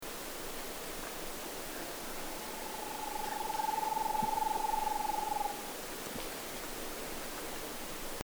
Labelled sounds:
Bearded Screech Owl (Megascops barbarus)
- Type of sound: song
- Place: west of San Cristóbal de las Casas, Chiapas, Mexico
- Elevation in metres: 2600
- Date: 2015-03-18 18:49